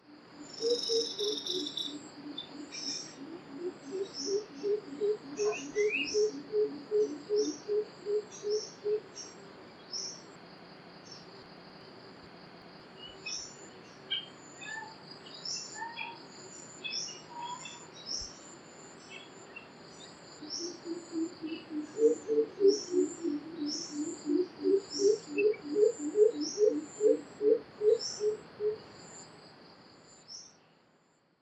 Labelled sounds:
Greater Coucal (Centropus sinensis)
- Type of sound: song
- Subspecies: intermedius
- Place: Dam lake and forest SW of Sangthong, Vientiane Prefecture, Laos
- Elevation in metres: 190
- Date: 2022-03-28 10:00